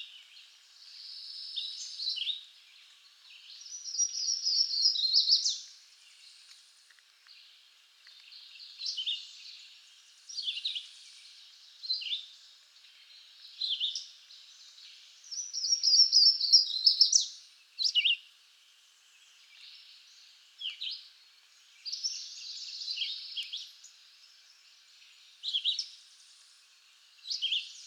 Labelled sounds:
Yellow-throated Warbler (Setophaga dominica)
- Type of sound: song